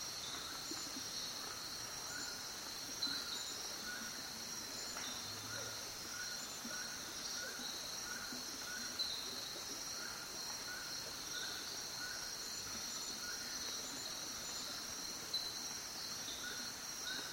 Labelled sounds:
Short-tailed Nighthawk (Lurocalis semitorquatus)
- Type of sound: call
- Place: Chile, South of SiksaTingni, Honduras
- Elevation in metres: 150
- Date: 2017-05-13 04:00